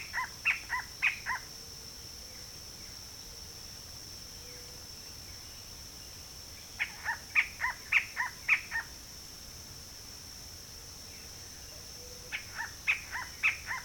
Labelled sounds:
Jet Antbird (Cercomacra nigricans)